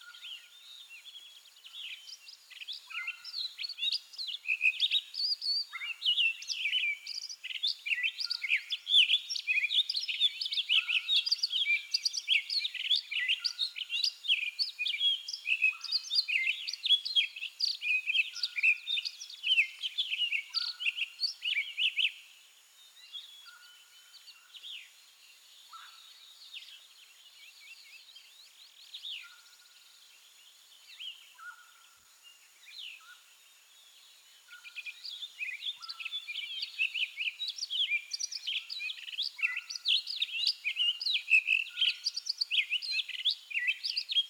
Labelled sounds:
Townsend's Solitaire (Myadestes townsendi)
- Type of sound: song